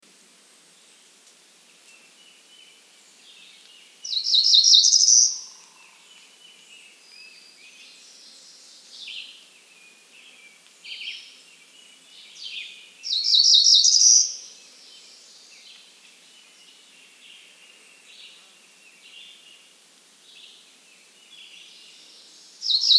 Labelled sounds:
Cerulean Warbler (Setophaga cerulea)
- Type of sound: song
- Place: Timber Crest Rd, Nashville, Brown County, Indiana, United States
- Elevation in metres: 240
- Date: 2017-07-04 07:56